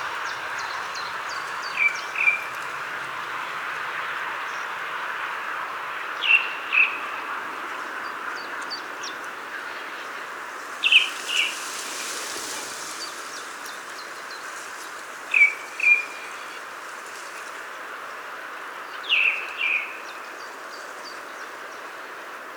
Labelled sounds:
Ring Ouzel (Turdus torquatus)
- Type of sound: song